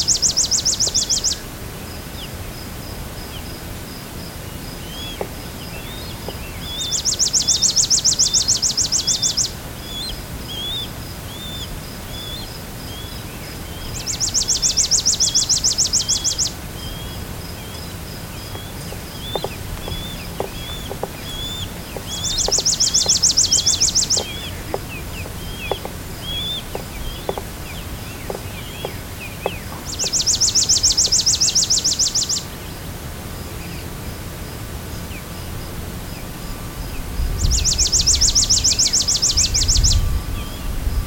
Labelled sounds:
Chipping Sparrow (Spizella passerina)
- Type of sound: song